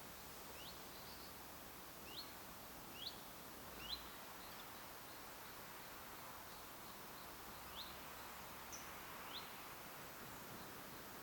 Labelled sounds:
Common Chiffchaff (Phylloscopus collybita)
- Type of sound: call, song
- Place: Paradiset, Kungsbacka Municipality, Hallands län, Sweden
- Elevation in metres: 10
- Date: 2024-03-23 09:30
- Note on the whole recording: First springbird this year